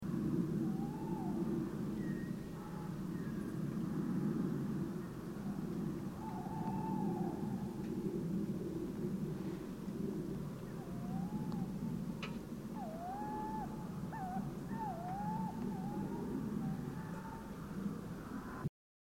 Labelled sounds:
Tawny Owl (Strix aluco)
- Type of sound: song
- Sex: male
- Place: Brénod, Ain, Auvergne-Rhône-Alpes, France
- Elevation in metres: 900
- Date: 2018-10-13 06:30